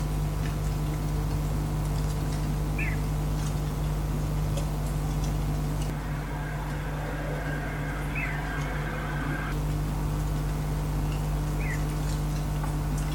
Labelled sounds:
Little Bittern (Ixobrychus minutus)
- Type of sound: nocturnal flight call
- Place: Onnaing, Nord, Hauts-de-France, France
- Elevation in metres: 30
- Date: 2020-08-17 02:30
- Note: 3 cris mais très mauvais son !